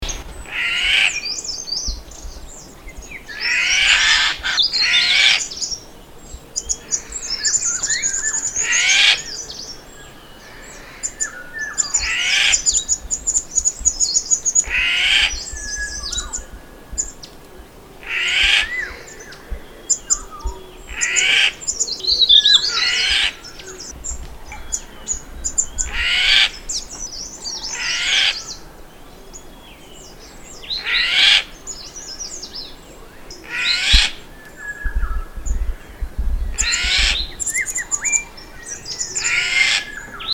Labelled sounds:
Black-headed Jay (Garrulus lanceolatus)
- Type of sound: call
- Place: Kilbury, India
- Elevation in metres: 1800
- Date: 2016-03-24 07:00